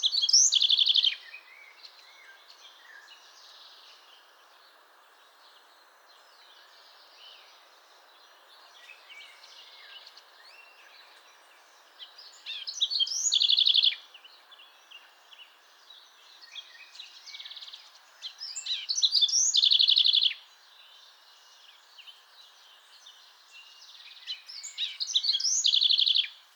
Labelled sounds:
House Wren (Troglodytes aedon)
- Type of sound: song